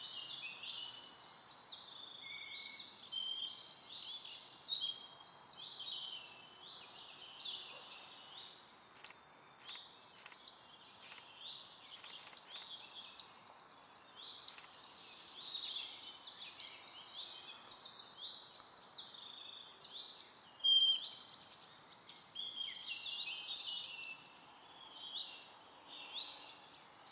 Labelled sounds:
Collared Flycatcher (Ficedula albicollis)